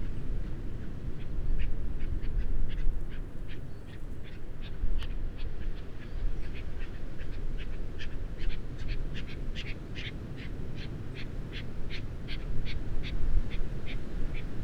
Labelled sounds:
Red-legged Partridge (Alectoris rufa)
- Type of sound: call